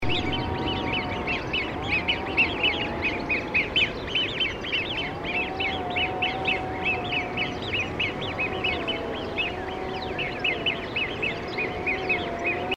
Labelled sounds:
Great Crested Grebe (Podiceps cristatus)
- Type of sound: begging call
- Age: juvenile
- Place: Great Britain (near Chafford Hundred), Thurrock, England, United Kingdom
- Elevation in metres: 0
- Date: 2018-05-08 12:00